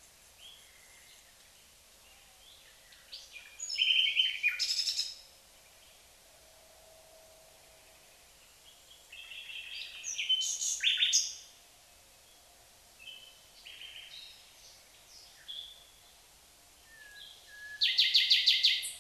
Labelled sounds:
Common Nightingale (Luscinia megarhynchos)
- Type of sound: song